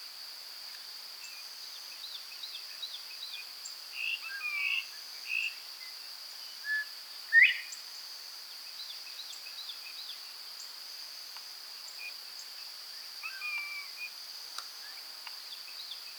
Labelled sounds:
Northern Bobwhite (Colinus virginianus)
- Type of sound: song